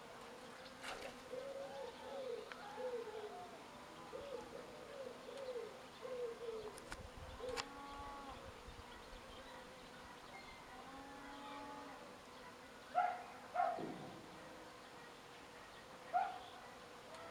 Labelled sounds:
Common Wood Pigeon (Columba palumbus)
- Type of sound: song